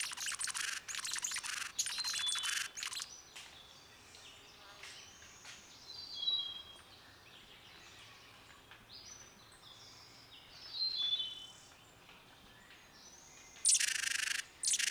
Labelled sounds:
Amethyst-throated Mountaingem (Lampornis amethystinus)
- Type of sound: song